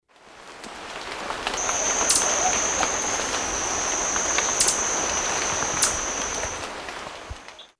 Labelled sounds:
Green-fronted Lancebill (Doryfera ludovicae)
- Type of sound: call
- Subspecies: ludovicae
- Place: Pichincha: Mindo area, Ecuador
- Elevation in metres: 1200